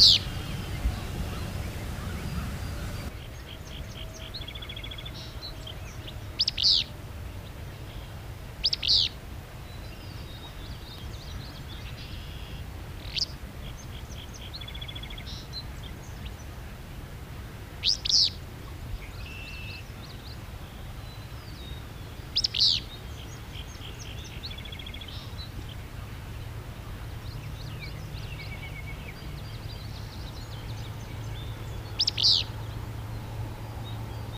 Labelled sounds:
Willow Flycatcher (Empidonax traillii)